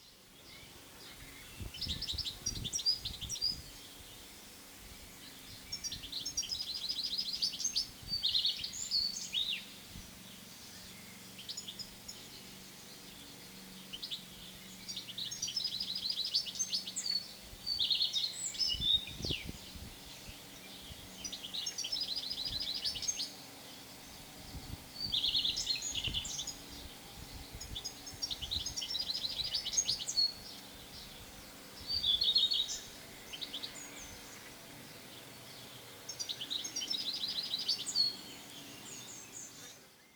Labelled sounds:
European Goldfinch (Carduelis carduelis)
- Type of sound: song
- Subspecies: carduelis
- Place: Faverges, Creys-Mépieu, Isere, France
- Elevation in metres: 240
- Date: 2014-05-25 10:30